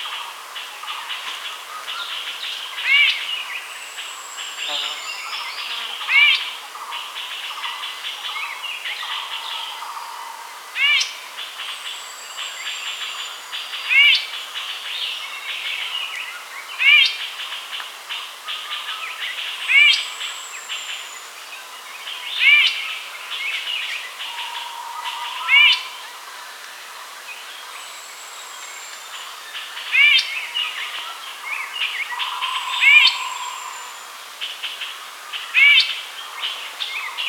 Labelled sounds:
Grey-eyed Bulbul (Iole propinqua)
- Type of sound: call